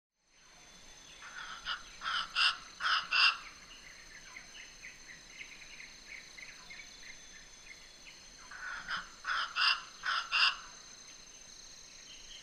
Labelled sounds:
Handsome Spurfowl (Pternistis nobilis)
- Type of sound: call
- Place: Ruhija, Bwindi Impenetrable Forest, Kisoro, Western Region, Uganda
- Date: 2022-06-29 10:00